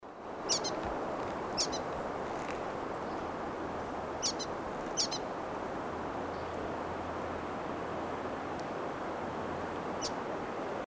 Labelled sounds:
Brown-headed Nuthatch (Sitta pusilla)
- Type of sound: call
- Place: 1 (near Merryville), Beauregard, Louisiana, United States
- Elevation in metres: 30
- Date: 2009-04-29 16:00
- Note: "Natural" calls (long after playback) from one of the three birds in XC152169 after its flockmates departed. Perched 6-7m up in Longleaf Pine woodland, preening